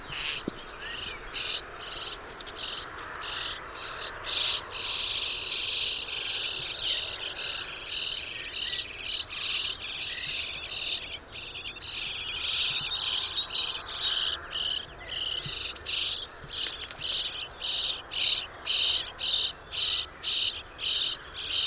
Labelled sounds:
Common Starling (Sturnus vulgaris)
- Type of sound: begging call
- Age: nestling
- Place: Neckartailfingen, Ziegelhalde, Stuttgart, Baden-Württemberg, Germany
- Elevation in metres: 320
- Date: 2023-04-30 08:30
- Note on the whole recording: Nestlings begging from the nest in the cavity of a tree. High-Pass-filtered with frequency 500 Hz and roll-off 6 dB